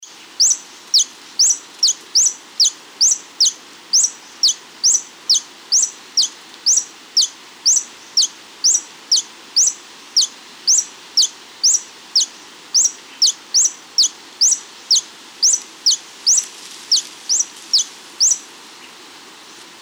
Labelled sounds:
Scale-throated Hermit (Phaethornis eurynome)
- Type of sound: song
- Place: Serra dos Orgaos National Park. Teresopolis, Brazil
- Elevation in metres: 1400
- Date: 1999-06-29 06:48
- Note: Trilha da Pedra do Sino - montane forest